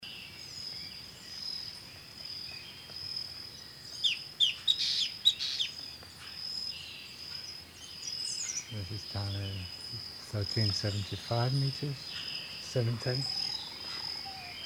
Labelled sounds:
Santa Marta Antbird (Drymophila hellmayri)
- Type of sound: song
- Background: Grallaricula ferrugineipectus (song), Psarocolius decumanus (calls), various unidentified (songs and calls)
- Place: Magdalena: San Lorenzo ridge, Sierra Nevada de Santa Marta, Colombia
- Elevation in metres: 1375
- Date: 2007-02-24 07:10
- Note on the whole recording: Edge of clearing in humid forest with coffee. Krabbe (2008) cut 2. Tape reference: A 600-643